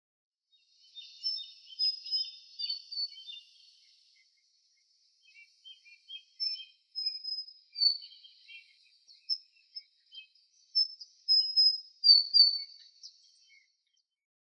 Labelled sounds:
Large-billed Leaf Warbler (Phylloscopus magnirostris)
- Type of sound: song
- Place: Yulong Snow Mountain, Lijiang, Yunnan, China
- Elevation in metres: 5400
- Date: 2021-07-10 11:30